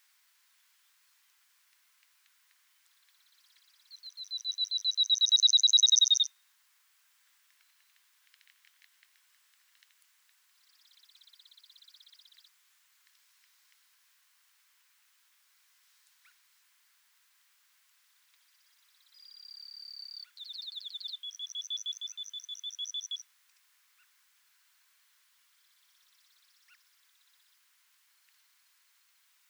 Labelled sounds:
Brewer's Sparrow (Spizella breweri)
- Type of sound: song